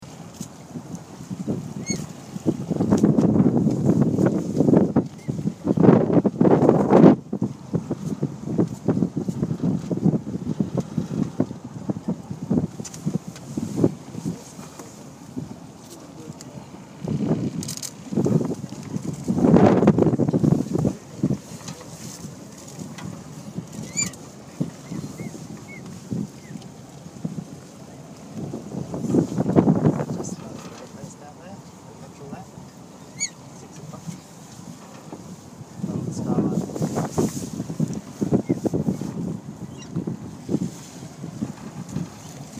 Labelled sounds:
Pomarine Jaeger (Stercorarius pomarinus)
- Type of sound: flight call
- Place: New South Wales, Australia
- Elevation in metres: 0
- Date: 2015-01-24 14:00
- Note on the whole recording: Same bird as in XC211500. See further notes associated with that recording. This is a longer sequence with more in-flight call types. There is a reasonably clear Wedge-tailed Shearwater calling at 0:47